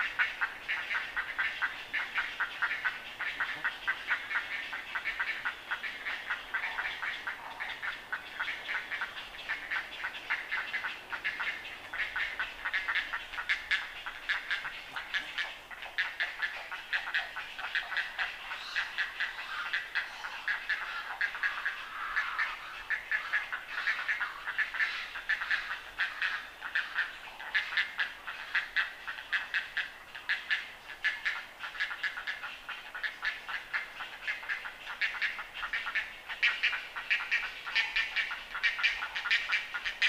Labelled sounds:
Great Blue Heron (Ardea herodias)
- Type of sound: begging call